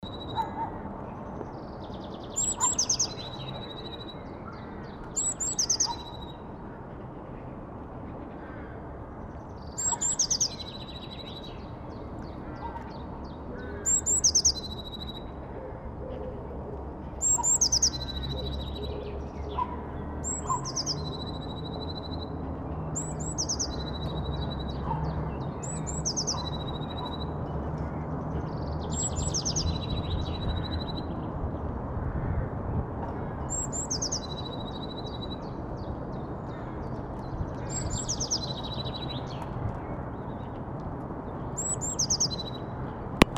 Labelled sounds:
Eurasian Blue Tit (Cyanistes caeruleus)
- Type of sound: song
- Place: L'vivs'ka city council (near L'viv), Lviv Oblast, Ukraine
- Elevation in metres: 320
- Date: 2020-04-09 11:00